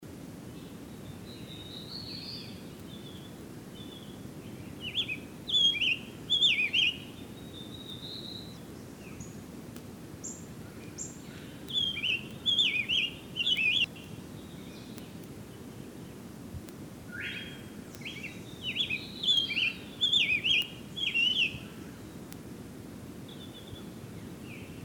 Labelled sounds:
Plumbeous-backed Thrush (Turdus reevei)
- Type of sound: song
- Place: Loja: Tambo Negro 10 km E Macará, Ecuador
- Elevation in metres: 650
- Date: 1991-03-10